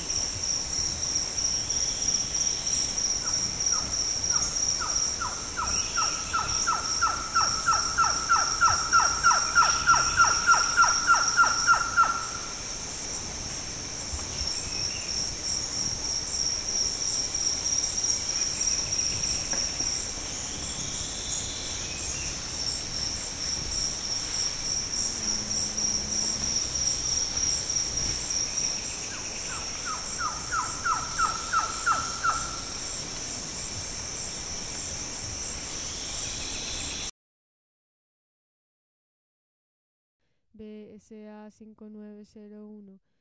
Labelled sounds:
Green-backed Trogon (Trogon viridis)